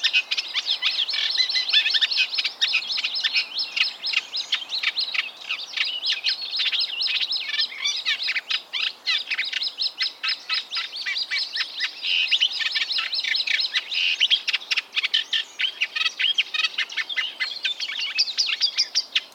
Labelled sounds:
Eurasian Reed Warbler (Acrocephalus scirpaceus)
- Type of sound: song